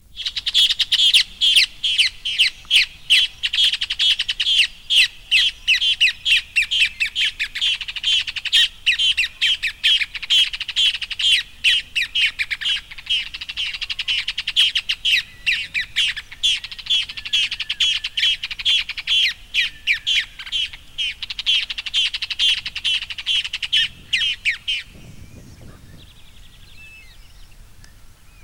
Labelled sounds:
Caatinga Cacholote (Pseudoseisura cristata)
- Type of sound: duet, song
- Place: West of Jeremoabo, Bahia, Brazil
- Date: 2004-01-25 08:00
- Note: ID certainty 100%. (Archiv. tape 301 side A track 43 seq. A)